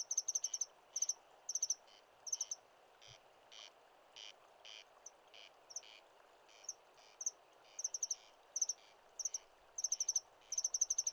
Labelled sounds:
Bluethroat (Luscinia svecica)
- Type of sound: song